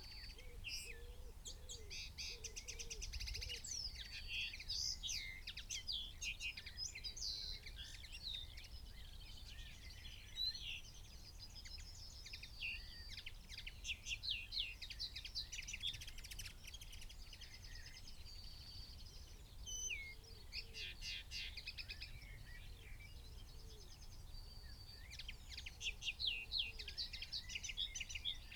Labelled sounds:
Song Thrush (Turdus philomelos)
- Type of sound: song